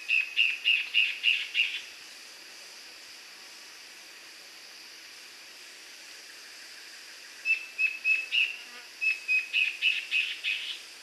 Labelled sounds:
Yellow-breasted Warbling Antbird (Hypocnemis subflava)